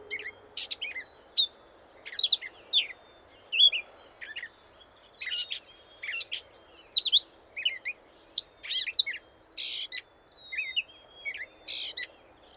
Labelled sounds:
Grey Catbird (Dumetella carolinensis)
- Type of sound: song